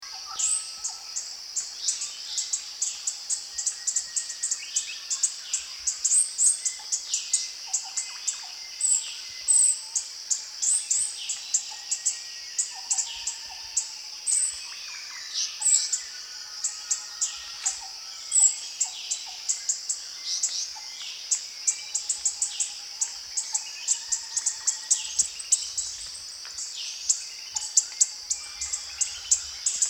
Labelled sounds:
Orange-bellied Flowerpecker (Dicaeum trigonostigma)
- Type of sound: call, song
- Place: Danum Valley, Sabah, Borneo, Malaysia
- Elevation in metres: 240